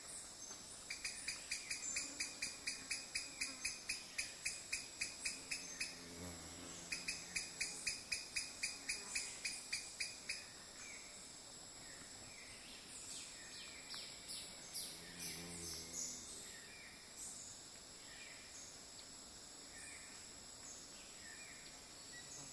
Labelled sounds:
Helmeted Pygmy Tyrant (Lophotriccus galeatus)
- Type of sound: song
- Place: Reserve Naturelle Regionale Tresor, Roura, French Guiana
- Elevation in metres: 240
- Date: 2012-09-26 07:33
- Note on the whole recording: Distance to mic. 5m. Directly overhead in vine tangle at roadside. Same individual as XC114410